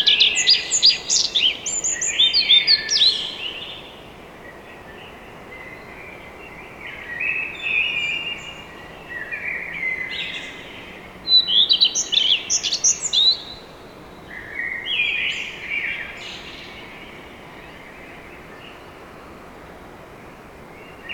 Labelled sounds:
Common Redstart (Phoenicurus phoenicurus)
- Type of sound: song